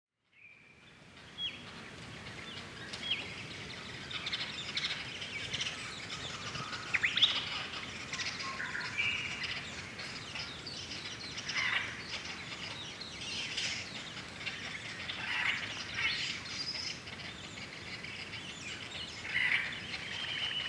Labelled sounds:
White-browed Babbler (Pomatostomus superciliosus)
- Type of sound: call
- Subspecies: gilgandra
- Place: The Pilliga, New South Wales, Australia
- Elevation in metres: 320
- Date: 2020-06-27 10:00
- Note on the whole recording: Soft chattering along with typical calls